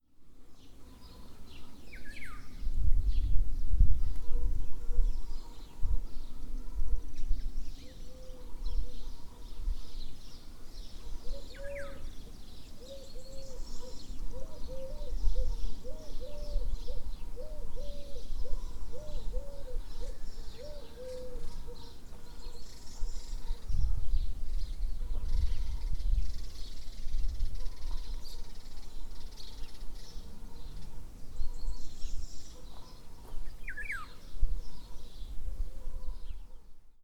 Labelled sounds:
Eurasian Golden Oriole (Oriolus oriolus)
- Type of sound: song
- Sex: male
- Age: adult
- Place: São Marcos da Ataboeira, Castro Verde, Beja District, Portugal
- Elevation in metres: 280
- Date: 2022-05-20 11:00